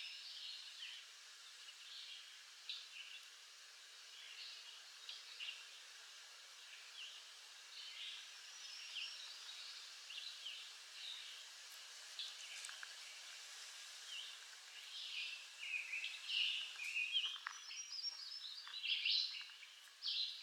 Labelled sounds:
Summer Tanager (Piranga rubra)
- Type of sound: song